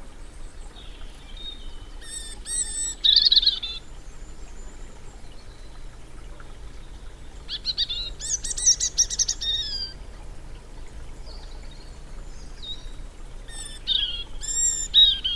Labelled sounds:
European Robin (Erithacus rubecula)
- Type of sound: song